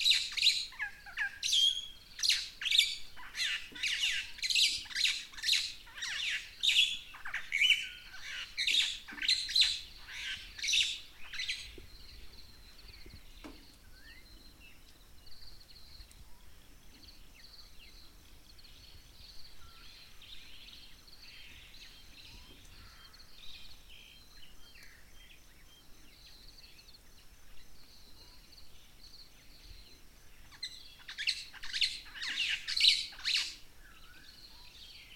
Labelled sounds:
Rüppell's Starling (Lamprotornis purpuroptera)
- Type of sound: dawn song